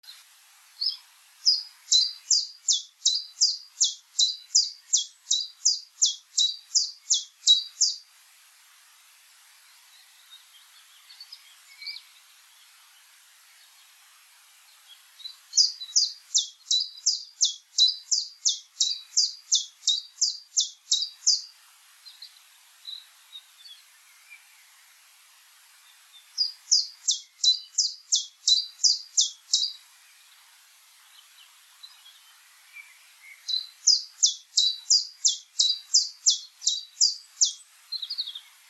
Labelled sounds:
Common Chiffchaff (Phylloscopus collybita)
- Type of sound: call, song
- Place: augsburg-siebentischwald-ehem. behringer hof, Germany
- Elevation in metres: 500
- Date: 2017-04-06 18:00
- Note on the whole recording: in mixed forest - sound was trapped ..habi:INslehe-rand ...& "European Robin, subsong"